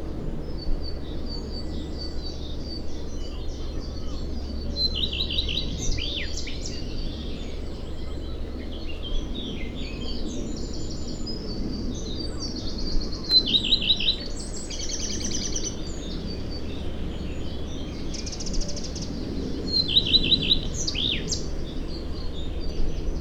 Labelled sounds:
Common Redstart (Phoenicurus phoenicurus)
- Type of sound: song